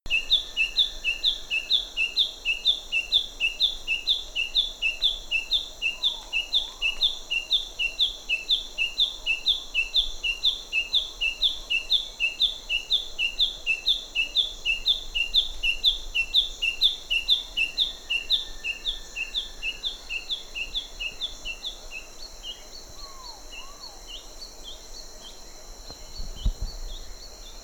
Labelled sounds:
Little Spiderhunter (Arachnothera longirostra)
- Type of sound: song
- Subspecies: buettikoferi
- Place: Sarawak; Sri Aman Division, Batang Ai National Park, Lubang Baya field station, Malaysia
- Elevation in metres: 150
- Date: 2017-09-29 08:23
- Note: ridgeline above river in primary forest; seen hover-gleaning and singing Field Number: SWK2017 JRS 29